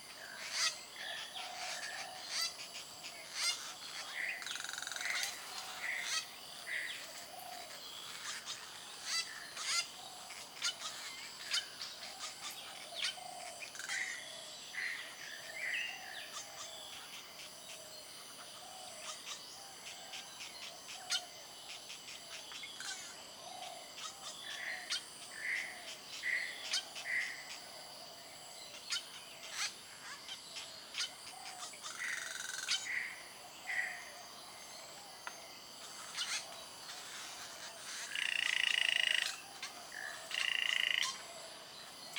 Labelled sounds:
Racket-tailed Treepie (Crypsirina temia)
- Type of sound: call